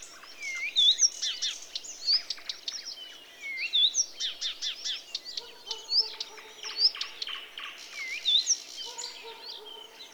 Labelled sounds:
Blyth's Reed Warbler (Acrocephalus dumetorum)